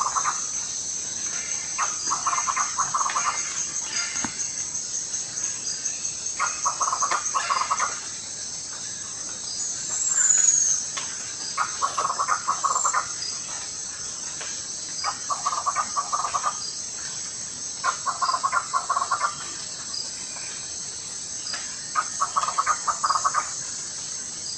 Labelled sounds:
Song Wren (Cyphorhinus phaeocephalus)
- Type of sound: song